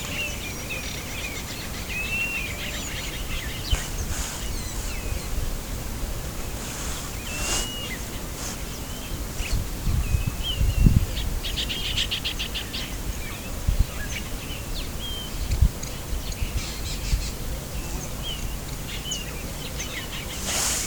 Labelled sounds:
Blue-naped Mousebird (Urocolius macrourus)